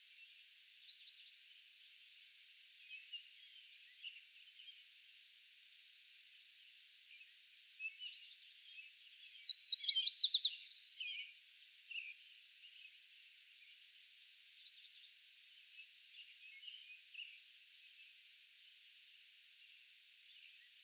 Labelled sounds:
American Yellow Warbler (Setophaga aestiva)
- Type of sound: dawn song